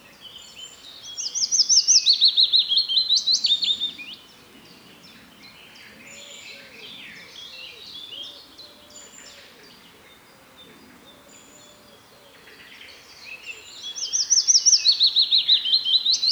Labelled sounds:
Willow Warbler (Phylloscopus trochilus)
- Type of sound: song